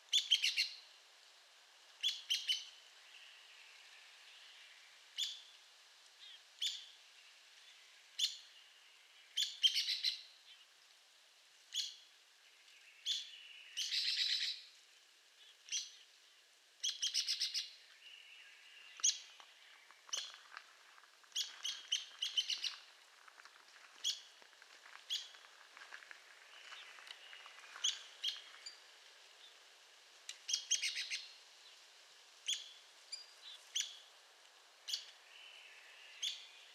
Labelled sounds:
Arizona Woodpecker (Leuconotopicus arizonae)